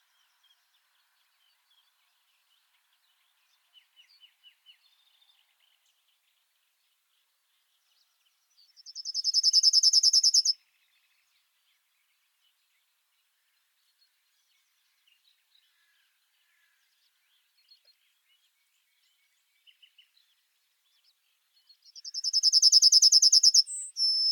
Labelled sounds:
Yellowhammer (Emberiza citrinella)
- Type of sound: song